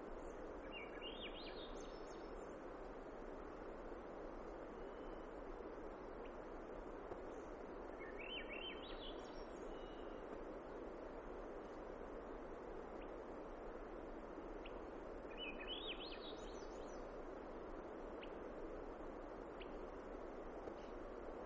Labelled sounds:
Swainson's Thrush (Catharus ustulatus)
- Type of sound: song